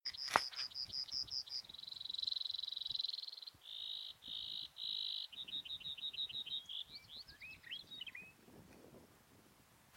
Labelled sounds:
Brewer's Sparrow (Spizella breweri)
- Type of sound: song
- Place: Nighthawk Rd, Okanagan-Similkameen, British Columbia, Canada
- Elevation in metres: 480
- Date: 2017-05-27 18:00